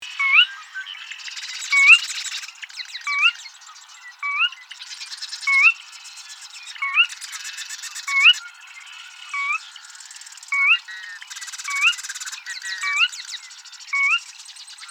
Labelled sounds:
Sora (Porzana carolina)
- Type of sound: call
- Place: Lower Latham Reservoir, Weld Co., Colorado, United States
- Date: 2009-05-05 06:20